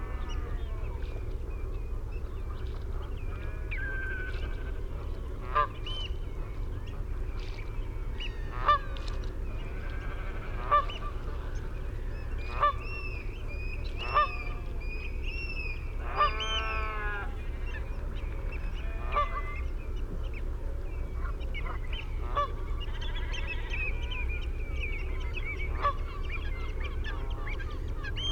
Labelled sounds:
Canada Goose (Branta canadensis)
- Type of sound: call